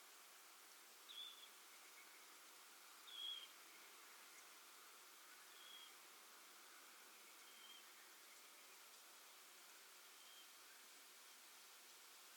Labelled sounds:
Dunlin (Calidris alpina)
- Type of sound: nocturnal flight call
- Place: Coulaines, Sarthe, Pays de la Loire, France
- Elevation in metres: 50
- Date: 2021-04-29 23:30